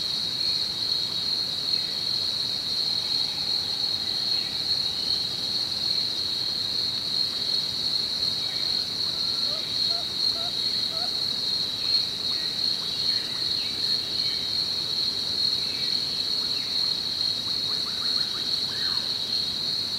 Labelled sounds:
West Peruvian Screech Owl (Megascops roboratus)